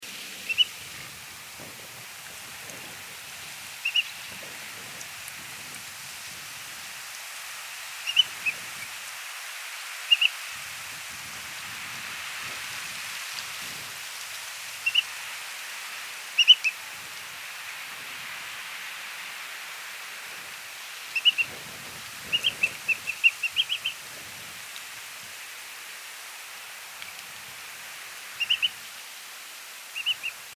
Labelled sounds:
Booted Eagle (Hieraaetus pennatus)
- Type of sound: call
- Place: Ermita de Betlem, Mallorca, Spain
- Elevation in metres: 360
- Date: 2019-08-07